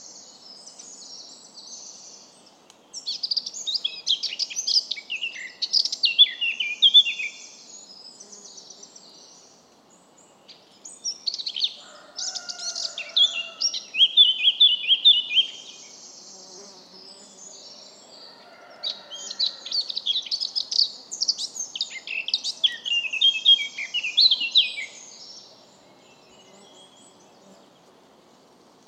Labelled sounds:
Eurasian Blackcap (Sylvia atricapilla)
- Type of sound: song